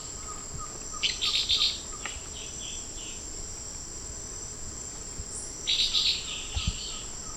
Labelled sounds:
Golden-sided Euphonia (Euphonia cayennensis)
- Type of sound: song
- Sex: male
- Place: Manaus, Amazonas, Brazil
- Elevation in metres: 110
- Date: 2016-07-09 08:00